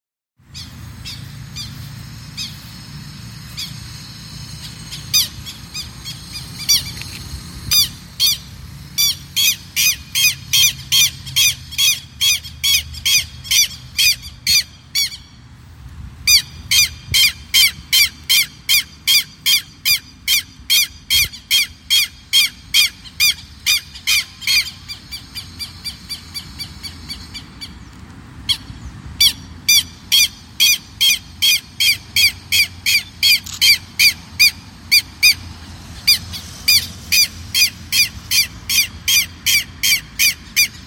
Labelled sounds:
Southern Lapwing (Vanellus chilensis)
- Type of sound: flight call
- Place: Campinas, Campinas, São Paulo, Brazil
- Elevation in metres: 700
- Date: 2019-11-20 13:53